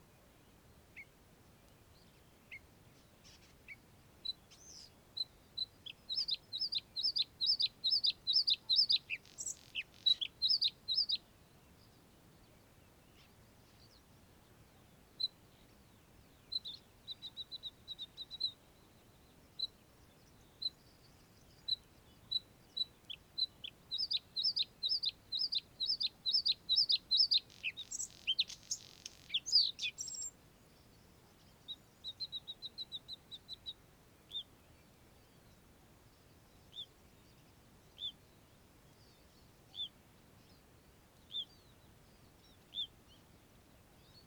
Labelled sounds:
Bluethroat (Luscinia svecica)
- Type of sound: song